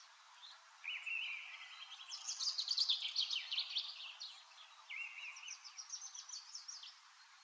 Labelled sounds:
Mistle Thrush (Turdus viscivorus)
- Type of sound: song
- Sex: male
- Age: adult
- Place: Sarvaš, Osijek Oblast, Osijek-Baranja County, Croatia
- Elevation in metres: 90
- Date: 2022-02-23 10:30